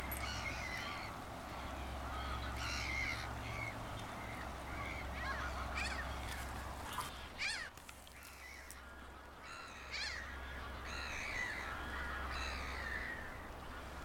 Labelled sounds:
Mediterranean Gull (Ichthyaetus melanocephalus)
- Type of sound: call
- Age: adult
- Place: Amsterdam, Uitdammerdijk (near Amsterdam), Amsterdam, Noord-Holland, Netherlands
- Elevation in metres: 0
- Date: 2024-04-06 07:30